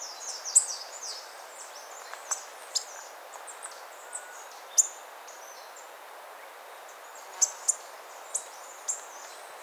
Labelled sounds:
Metallic-green Tanager (Tangara labradorides)
- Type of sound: call
- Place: El Silencio-El Rancho, Cañón del Combeima, Ibagué, Tolima, Colombia
- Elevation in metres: 3000
- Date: 2020-08-16 09:30